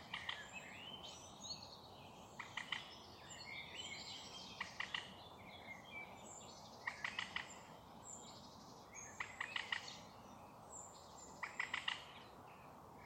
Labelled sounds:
Common Moorhen (Gallinula chloropus)
- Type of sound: alarm call